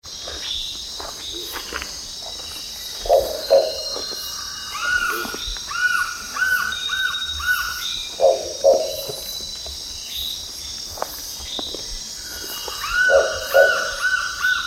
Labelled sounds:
Moluccan Owlet-nightjar (Aegotheles crinifrons)
- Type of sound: call
- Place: Kali Batu Putih, Halmahera, Indonesia
- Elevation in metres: 90
- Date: 1989-07-15 20:00